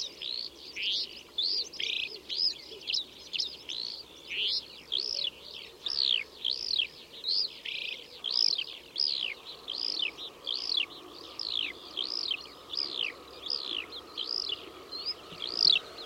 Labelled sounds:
Oriental Skylark (Alauda gulgula)
- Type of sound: song